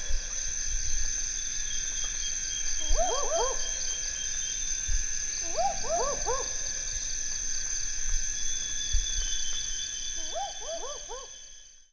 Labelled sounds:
Barking Owl (Ninox connivens)
- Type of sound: song